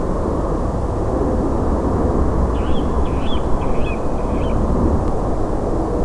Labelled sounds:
Water Rail (Rallus aquaticus)
- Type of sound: flight call, nocturnal flight call
- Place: Great Britain (near Winchester), Hampshire, England, United Kingdom
- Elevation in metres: 40
- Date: 2020-03-24 02:55